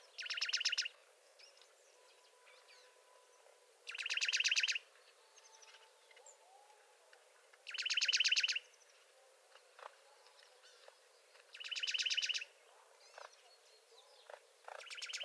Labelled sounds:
Juniper Titmouse (Baeolophus ridgwayi)